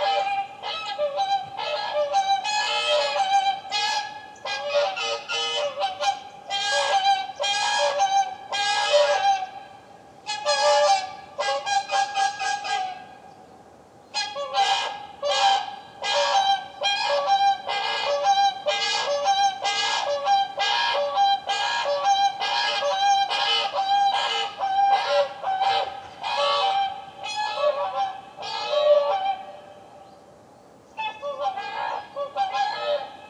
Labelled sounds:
Whooper Swan (Cygnus cygnus)
- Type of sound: call